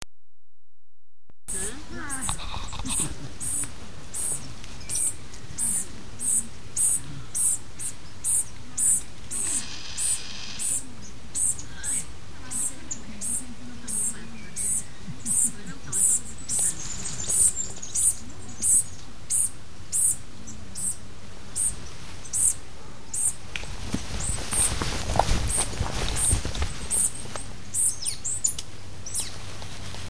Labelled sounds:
Moustached Brushfinch (Atlapetes albofrenatus)
- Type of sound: call
- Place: Parque Chicaque, Cundinamarca, Colombia
- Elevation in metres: 2300
- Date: 2008-09-14 10:00